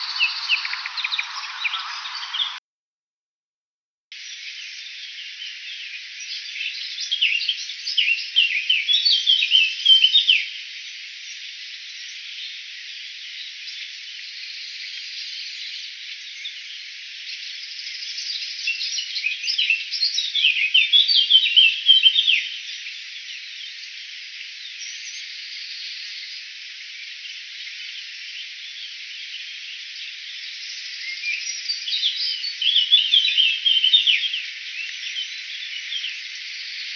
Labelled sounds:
Eurasian Blackcap (Sylvia atricapilla)
- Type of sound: song